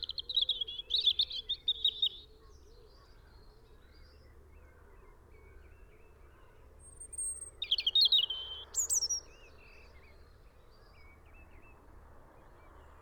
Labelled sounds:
European Robin (Erithacus rubecula)
- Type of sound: song